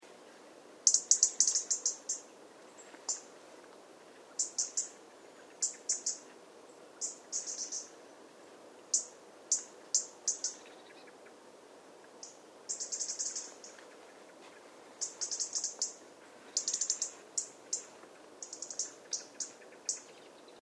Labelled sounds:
European Robin (Erithacus rubecula)
- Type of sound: call
- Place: Vinya nova, Collbató, Catalunya, Spain
- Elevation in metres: 440
- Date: 2010-12-18 10:00